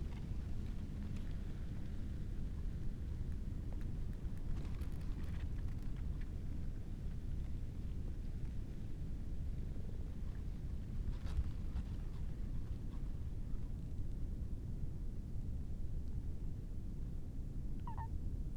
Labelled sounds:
Common Frog (Rana temporaria)
- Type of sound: advertisement call